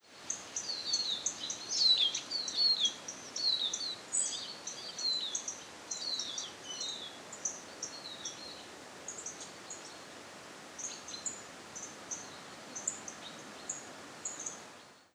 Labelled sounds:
Rustic Bunting (Emberiza rustica)
- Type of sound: call
- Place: Sönnerstgrundet, Umeå, Västerbottens län, Sweden
- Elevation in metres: 0
- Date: 2022-09-04 04:30